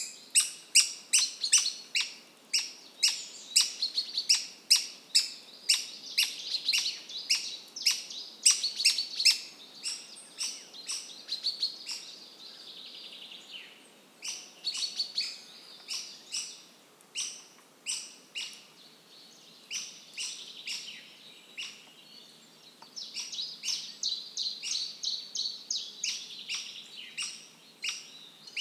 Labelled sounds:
Great Spotted Woodpecker (Dendrocopos major)
- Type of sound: call